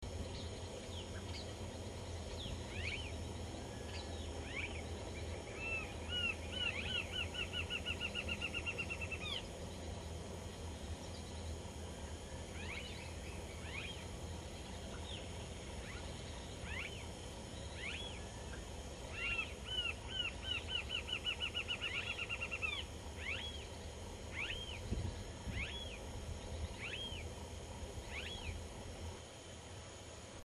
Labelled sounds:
Rufous-capped Antshrike (Thamnophilus ruficapillus)
- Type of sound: duet, song
- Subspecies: ruficapillus
- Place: Minas, Uruguay
- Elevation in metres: 00
- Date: 2006-09-18 9:40